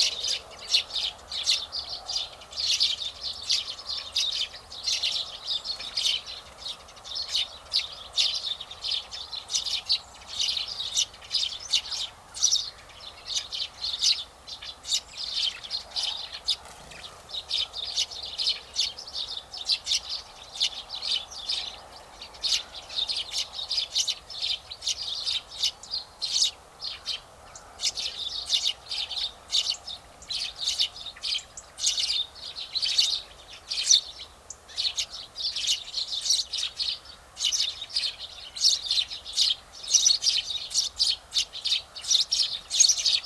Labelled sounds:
Eurasian Tree Sparrow (Passer montanus)
- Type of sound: call